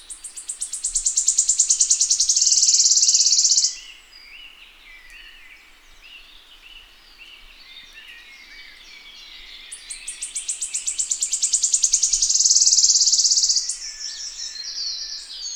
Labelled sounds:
Wood Warbler (Phylloscopus sibilatrix)
- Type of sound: song